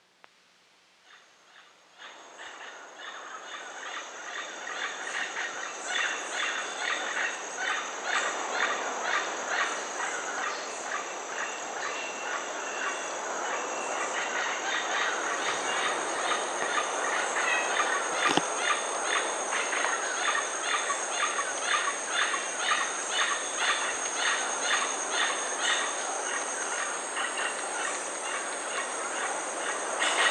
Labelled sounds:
Southern Mealy Amazon (Amazona farinosa)
- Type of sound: flight call
- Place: Reserva Natural San Pedro, Buenaventura, Valle del Cauca, Colombia
- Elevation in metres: 50
- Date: 2009-05-23 16:50